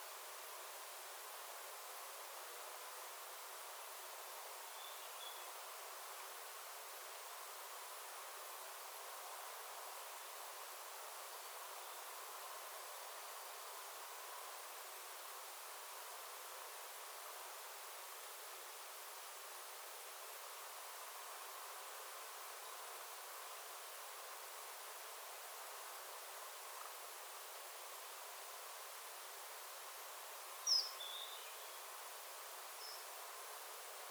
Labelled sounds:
Common Kingfisher (Alcedo atthis)